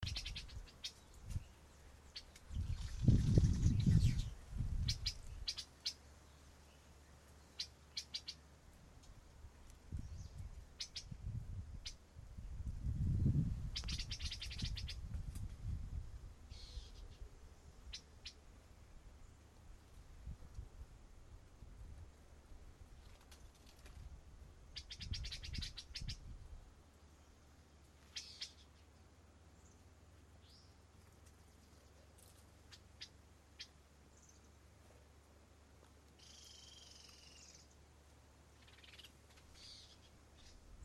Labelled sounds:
Holub's Golden Weaver (Ploceus xanthops)
- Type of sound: alarm call, call
- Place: UNEP Nature Trail In Gigiri UN Complex, Nairobi, Kenya
- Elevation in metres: 1700
- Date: 2014-10-26 14:30